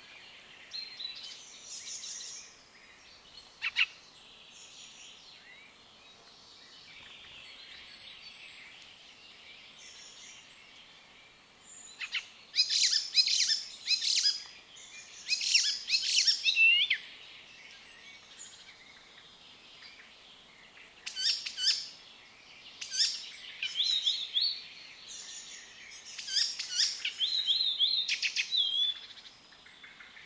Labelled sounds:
Icterine Warbler (Hippolais icterina)
- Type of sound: song